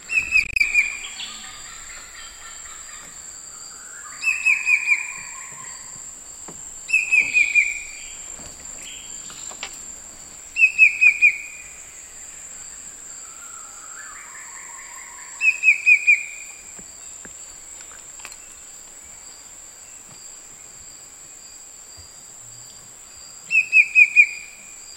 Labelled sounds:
Banded Bay Cuckoo (Cacomantis sonneratii)
- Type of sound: song
- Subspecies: fasciolatus
- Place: Menanggol tributary, Lower Kinabatangan River, Sabah, Borneo, Malaysia
- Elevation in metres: 10
- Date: 2013-08-21 08:00